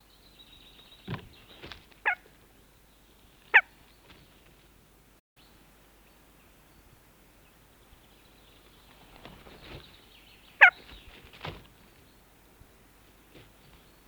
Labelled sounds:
Northern Goshawk (Accipiter gentilis)
- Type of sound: call
- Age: adult
- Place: Kielder Forest, Northumberland, England, United Kingdom
- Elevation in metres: 200
- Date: 1990-04-07 08:00
- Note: alighting call on nest, 2 cuts; very close, under licence